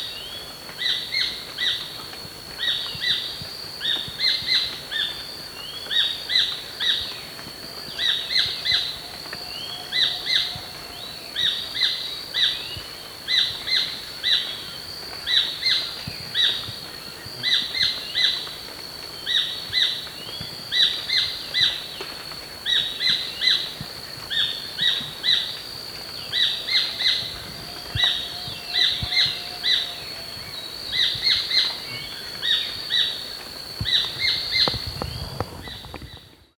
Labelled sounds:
Black-billed Treehunter (Thripadectes melanorhynchus)
- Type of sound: song